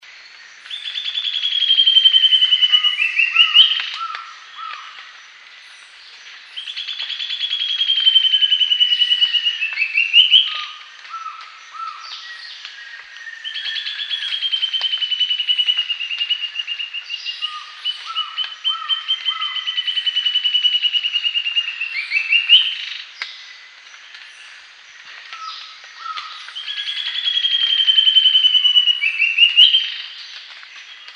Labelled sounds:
Black-tailed Leaftosser (Sclerurus caudacutus)
- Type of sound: song
- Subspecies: insignis
- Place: Rio Grande, Sierra de Imataca, Bolívar, Venezuela
- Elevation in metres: 280
- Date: 2002-05-09 07:30